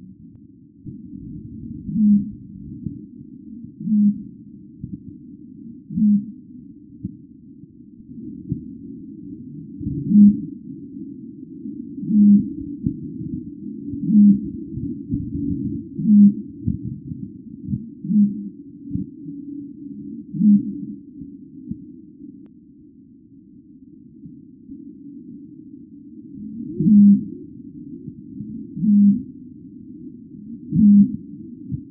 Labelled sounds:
Eurasian Bittern (Botaurus stellaris)
- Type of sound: song